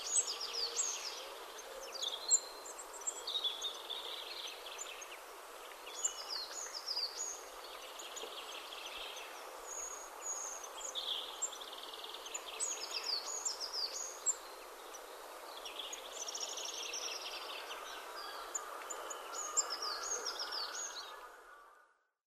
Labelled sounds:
Coal Tit (Periparus ater)
- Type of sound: extended song